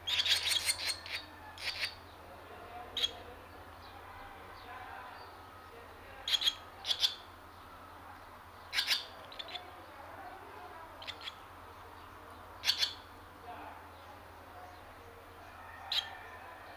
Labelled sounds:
Barn Swallow (Hirundo rustica)
- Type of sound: begging call